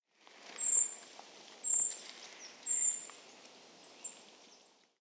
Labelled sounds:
Eurasian Treecreeper (Certhia familiaris)
- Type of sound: call
- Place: Roquefixade, Ariège, Occitanie, France
- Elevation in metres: 850
- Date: 2020-02-02 11:30
- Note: Same bird as XC528174. High-pass filtered (1250Hz, 6dB)